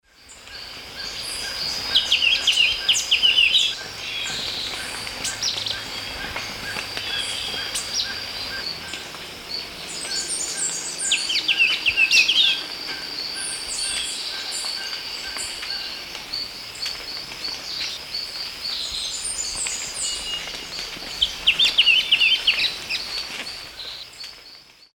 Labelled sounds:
Black-and-white Becard (Pachyramphus albogriseus)
- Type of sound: song
- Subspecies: salvini
- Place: El Oro: Reserva Buenaventura 9 km WNW Piñas, Ecuador
- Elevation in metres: 900